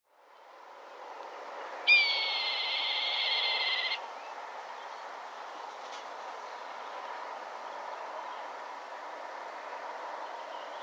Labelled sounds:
Black Kite (Milvus migrans)
- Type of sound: flight call
- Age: adult
- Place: Camiño das Novais Covas- Vilardesilva, Rubiá, Galicia, Spain
- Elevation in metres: 440
- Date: 2023-04-03 15:30
- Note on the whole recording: A pair flying over Penarrubia´s damm